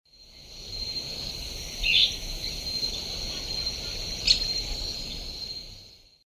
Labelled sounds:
White-browed Antbird (Myrmoborus leucophrys)
- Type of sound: 2 call types
- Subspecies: leucophrys
- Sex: female
- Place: Napo: Archidona, Ecuador
- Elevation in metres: 600